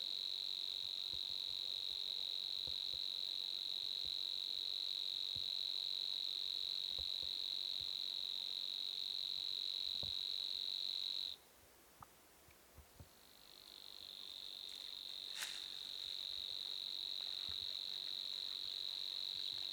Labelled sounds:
Savi's Warbler (Locustella luscinioides)
- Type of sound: song